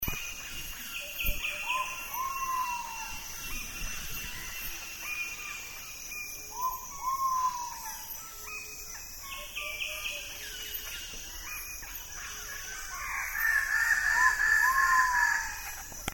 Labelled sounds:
Ivory-breasted Pitta (Pitta maxima)
- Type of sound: song
- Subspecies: maxima
- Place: Foli, Halmahera, Indonesia
- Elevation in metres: 150
- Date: 2011-08-21 06:55